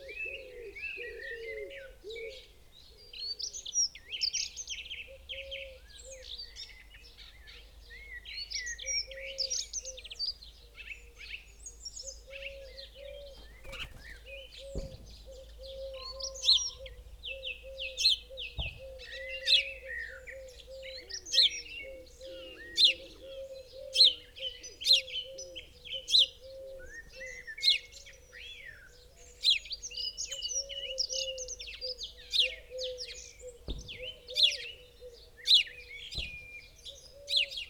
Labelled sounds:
Dunnock (Prunella modularis)
- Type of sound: song